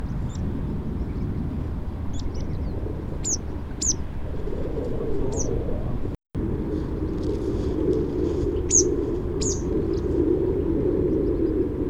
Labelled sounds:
Eastern Yellow Wagtail (Motacilla tschutschensis)
- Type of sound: call
- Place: Great Britain (near Dunwich), Suffolk, England, United Kingdom
- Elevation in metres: 0
- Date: 2019-11-13 08:41